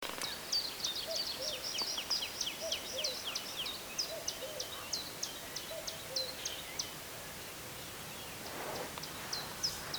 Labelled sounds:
Common Cuckoo (Cuculus canorus)
- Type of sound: aberrant, song
- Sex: male
- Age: adult
- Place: Kilemarskiy Rayon, Mari El Republic, Russian Federation
- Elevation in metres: 90
- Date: 2023-06-26 07:00